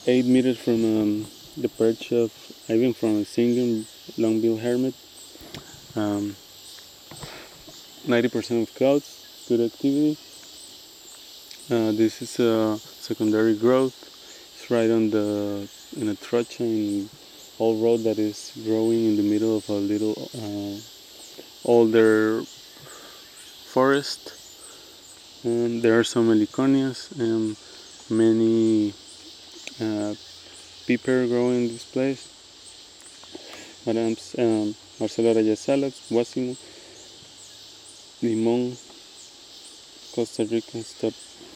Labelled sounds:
Stripe-throated Hermit (Phaethornis striigularis)
- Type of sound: song